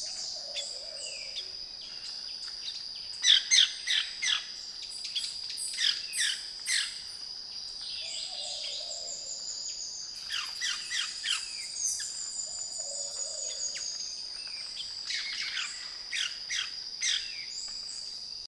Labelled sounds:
Olive Tanager (Chlorothraupis frenata)
- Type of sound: call